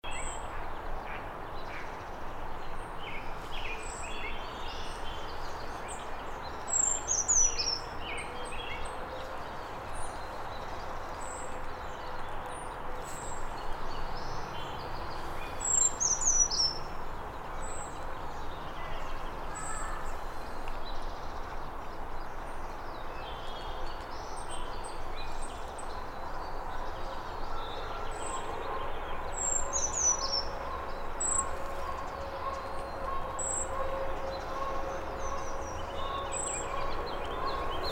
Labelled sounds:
Brown Creeper (Certhia americana)
- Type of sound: call, song
- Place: Swan Lake, Victoria, Vancouver Island, BC, Canada
- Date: 2013-03-29 09:00
- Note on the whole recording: 2 birds Recorded on a Marantz PMD661 recorder using a Sennheiser ME66 microphone